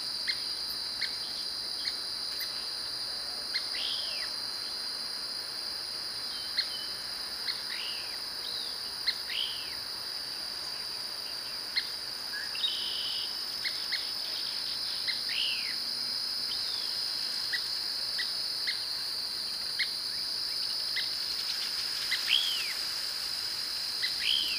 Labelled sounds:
Couch's Kingbird (Tyrannus couchii)
- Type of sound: song